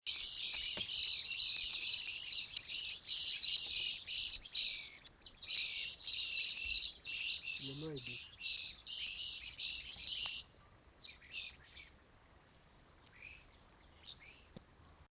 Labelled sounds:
Rufous Babbler (Argya subrufa)
- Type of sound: alarm call
- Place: Asalaj, Kolhapur, Maharashtra, India
- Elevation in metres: 600
- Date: 2016-08-13 14:30